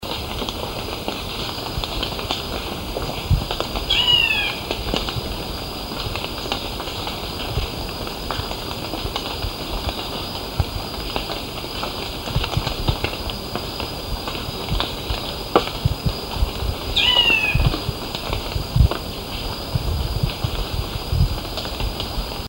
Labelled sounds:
Slate-colored Grosbeak (Saltator grossus)
- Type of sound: call
- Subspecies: grossus
- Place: Morona-Santiago: w-slope Cord. de Cutucú, Ecuador
- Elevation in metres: 1630
- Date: 2002-08-17 12:20